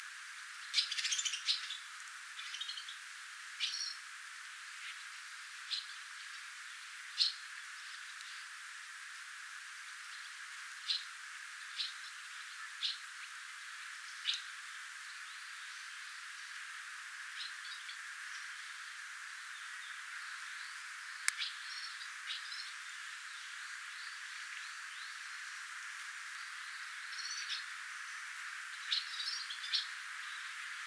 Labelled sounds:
Barn Swallow (Hirundo rustica)
- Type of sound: song
- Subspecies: tytleri
- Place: Rechka Mishiha village at Baikal Ringing Station, Tankhoy, Irkutsk, Russian Federation
- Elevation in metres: 461
- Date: 2018-05-27 12:34
- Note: Volume increase and high pass using Audacity. Inspecting possible nesting site under roof of house